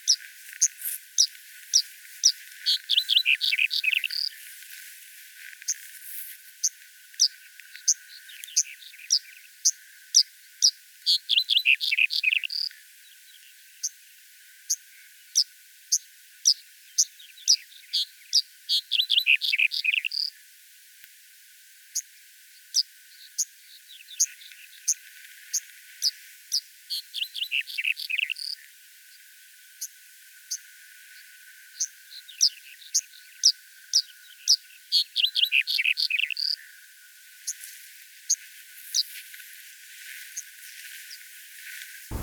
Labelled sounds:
Red-headed Bunting (Emberiza bruniceps)
- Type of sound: song